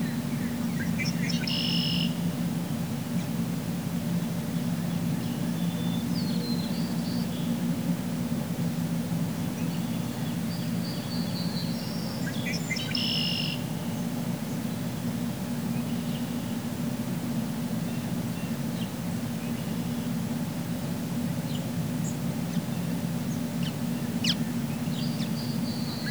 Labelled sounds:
Red-winged Blackbird (Agelaius phoeniceus)